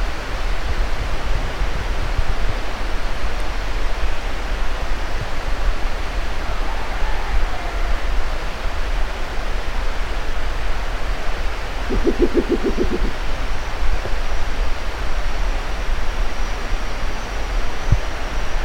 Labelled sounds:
Spectacled Owl (Pulsatrix perspicillata)
- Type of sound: song